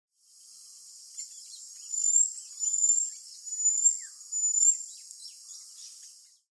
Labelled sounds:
Small Minivet (Pericrocotus cinnamomeus)
- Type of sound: call
- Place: Periyar Tiger Reserve--Thekkady, Idukki County, Kerala, India
- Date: 2017-04-13 8:30